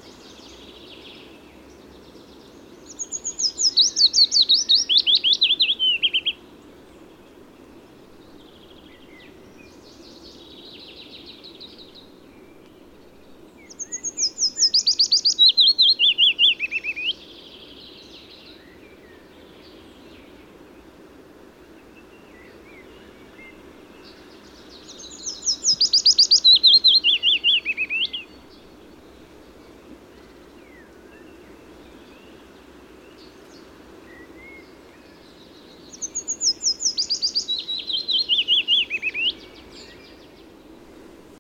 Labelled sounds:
Willow Warbler (Phylloscopus trochilus)
- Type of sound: song